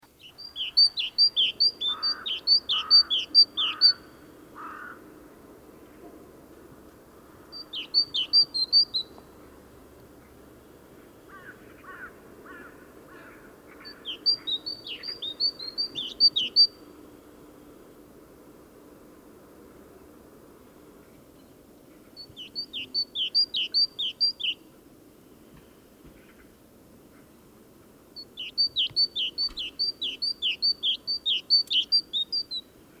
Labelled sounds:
Great Tit (Parus major)
- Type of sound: song
- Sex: male
- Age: adult
- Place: Stange, Hedmark, Norway
- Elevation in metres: 150
- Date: 2022-02-04 14:20